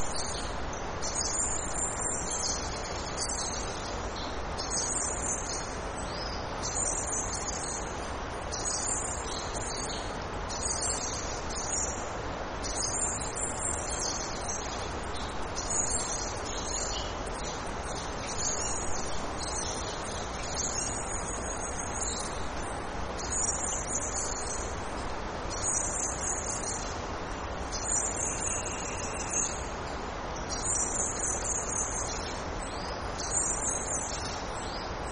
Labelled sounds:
Ochre-breasted Tanager (Chlorothraupis stolzmanni)